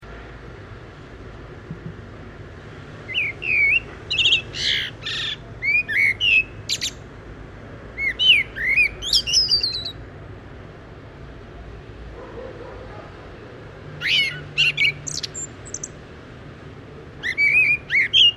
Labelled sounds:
Common Blackbird (Turdus merula)
- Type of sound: song
- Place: Genoa (near Genova), Città Metropolitana di Genova, Liguria, Italy
- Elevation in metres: 140
- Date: 2024-02-12 18:00